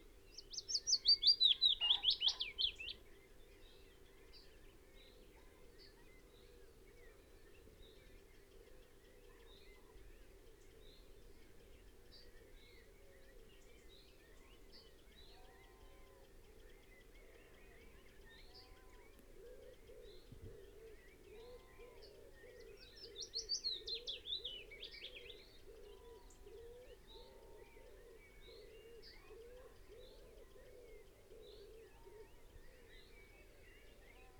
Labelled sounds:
Willow Warbler (Phylloscopus trochilus)
- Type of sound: song